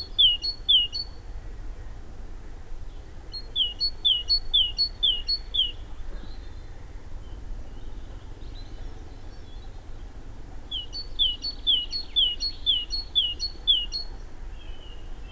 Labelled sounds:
Great Tit (Parus major)
- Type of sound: song